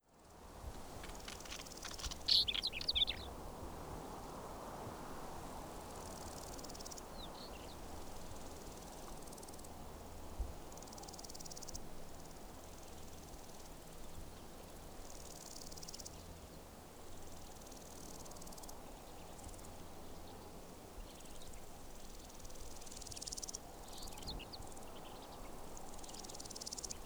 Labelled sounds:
Northern Wheatear (Oenanthe oenanthe)
- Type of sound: song
- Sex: male
- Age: adult
- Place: Tierra de Peñaranda (near Villar de Gallimazo), Salamanca, Castile and León, Spain
- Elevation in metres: 850
- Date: 2023-05-11 12:15
- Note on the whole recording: Male singing while making short vertical flights and gliding down